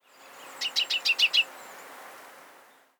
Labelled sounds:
Common Chaffinch (Fringilla coelebs)
- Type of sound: call
- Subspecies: maderensis
- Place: Madeira, Madeira, Portugal
- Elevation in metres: 850
- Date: 2016-05-02 10:25